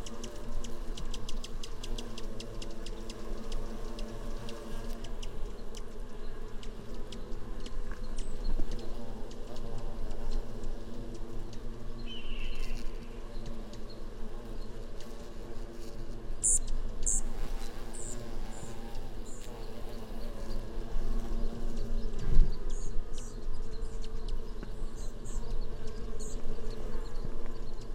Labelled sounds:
Rufous Hummingbird (Selasphorus rufus)